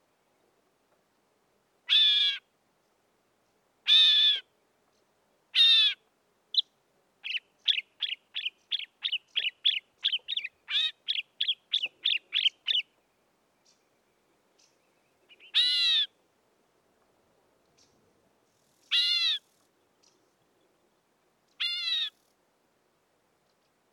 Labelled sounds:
Cape Longclaw (Macronyx capensis)